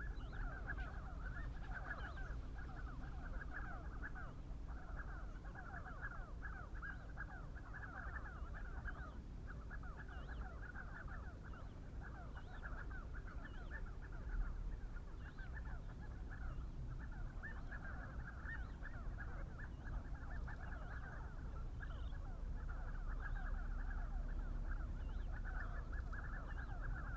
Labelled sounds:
Spotted Sandgrouse (Pterocles senegallus)
- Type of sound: call